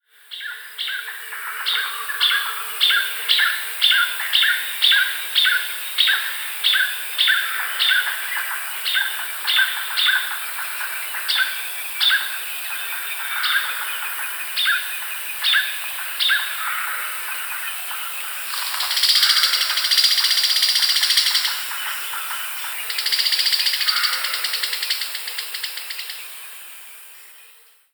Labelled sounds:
Grey-headed Bristlebill (Bleda canicapillus)
- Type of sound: song
- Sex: male
- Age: adult
- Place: Tiwai Island Wildlife Sanctuary, Sierra Leone
- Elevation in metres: 130
- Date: 2023-02-05 09:39